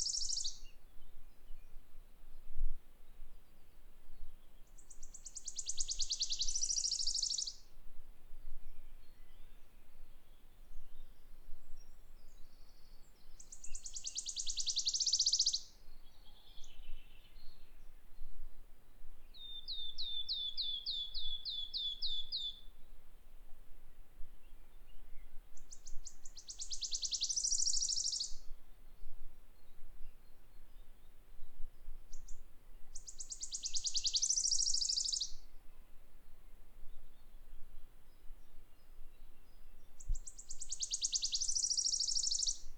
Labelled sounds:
Wood Warbler (Phylloscopus sibilatrix)
- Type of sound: song